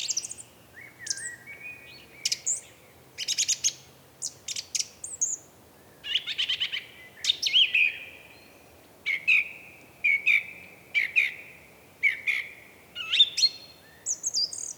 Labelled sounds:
Song Thrush (Turdus philomelos)
- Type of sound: song